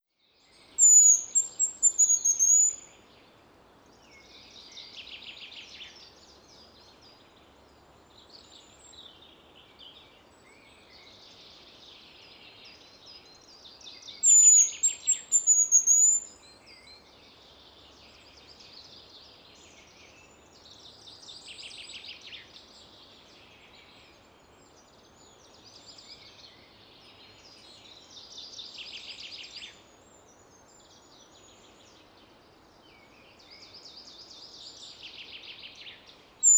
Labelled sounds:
Hazel Grouse (Tetrastes bonasia)
- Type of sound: song
- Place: Kolochava, Mizhhirs'kyi district, Zakarpattia Oblast, Ukraine
- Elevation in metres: 1300
- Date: 2023-05-11 06:40
- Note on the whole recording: ls12 + esm aom5024